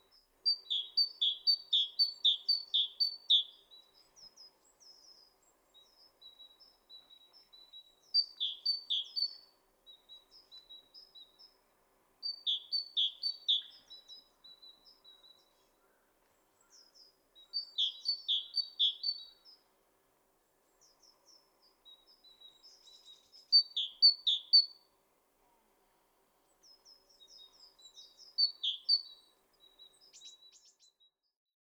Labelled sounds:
Great Tit (Parus major)
- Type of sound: song